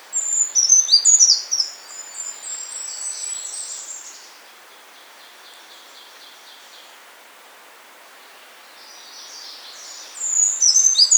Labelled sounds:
Brown Creeper (Certhia americana)
- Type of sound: song